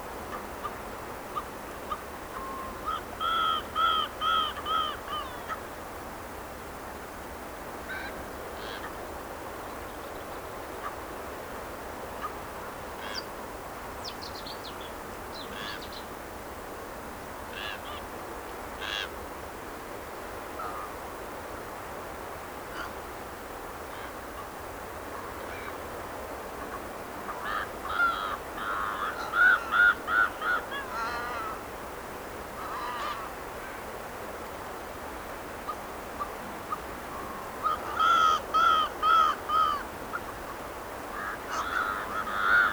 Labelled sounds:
Slender-billed Gull (Chroicocephalus genei)
- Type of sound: call, song
- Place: Arrondissement d'Arles (near Arles), Bouches-du-Rhone, Provence-Alpes-Côte d'Azur, France
- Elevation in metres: 0
- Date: 2022-04-05 06:00